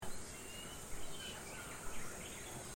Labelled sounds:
Klaas's Cuckoo (Chrysococcyx klaas)
- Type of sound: song
- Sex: male
- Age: adult
- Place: Lobeke National Park, Petite savanna, Cameroon
- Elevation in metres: 420
- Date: 2019-03-14 09:00
- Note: Heard on forest edge near the platform. Recording distance was 20 meters